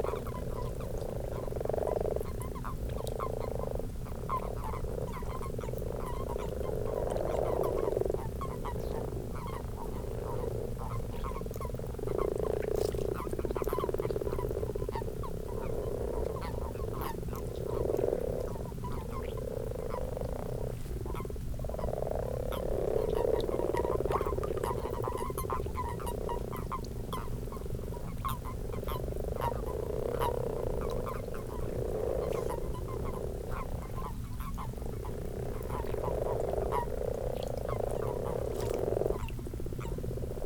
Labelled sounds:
Common Frog (Rana temporaria)
- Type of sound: advertisement call